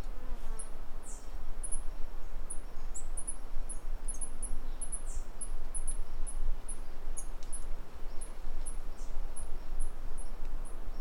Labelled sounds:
Common Bush Tanager (Chlorospingus flavopectus)
- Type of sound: call